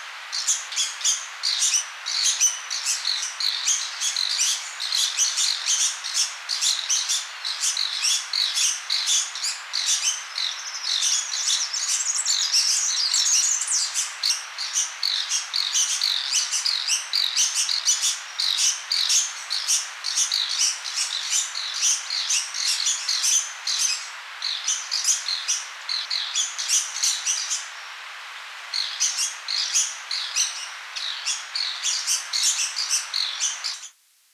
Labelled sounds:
Crested Ant Tanager (Habia cristata)
- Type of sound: song